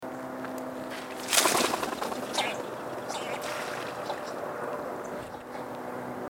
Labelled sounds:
Northern Shoveler (Spatula clypeata)
- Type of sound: Wing whir of bird flushing., alarm call
- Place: Sweetwater Wetlands, Pima County, Arizona, United States
- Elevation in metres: 700
- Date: 2018-01-06 07:30
- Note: An urban wetlands with numerous individual ponds with cattail vegetation, Cottonwood & Willow trees, some tamarixk trees. Much saltbush. Two tenths of a mile distance from I-10, so background noise from traffic is always a given. I did a high pass filter to lessen the traffic sound. The male NOSH was surprised from my walking up onto overlook, but only few about 10 meters and landed in center of the pond